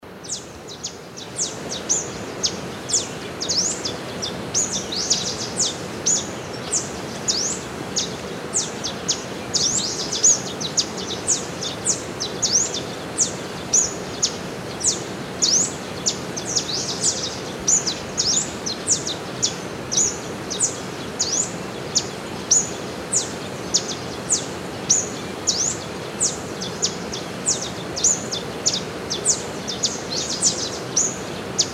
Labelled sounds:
Rusty-browed Warbling Finch (Microspingus erythrophrys)
- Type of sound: song
- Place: Jujuy: PN Calilegua, monolith, Argentina
- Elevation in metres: 1700
- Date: 2000-01-26 06:50
- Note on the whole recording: Tape ref. B 163-175